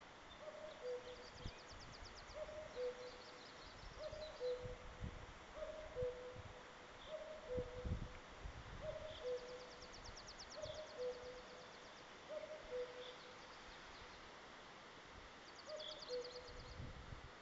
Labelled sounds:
Marsh Tit (Poecile palustris)
- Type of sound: song
- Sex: male
- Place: Bolshoy Kundysh, Russian Federation
- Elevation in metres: 70
- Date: 2013-05-19 15:00